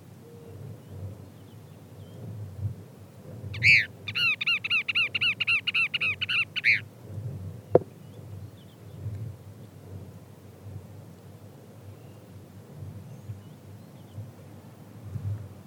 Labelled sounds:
Cassin's Kingbird (Tyrannus vociferans)
- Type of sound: song